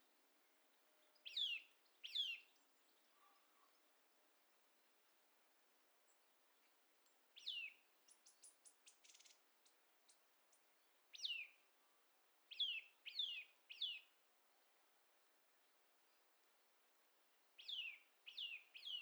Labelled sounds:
Eurasian Nuthatch (Sitta europaea)